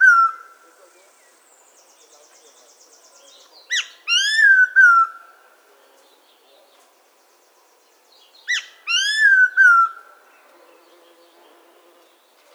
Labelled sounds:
Spotted Laughingthrush (Ianthocincla ocellata)
- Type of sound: song